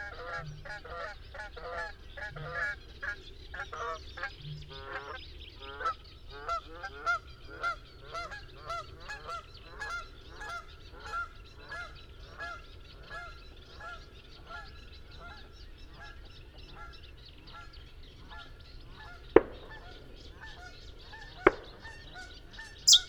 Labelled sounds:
Cetti's Warbler (Cettia cetti)
- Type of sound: song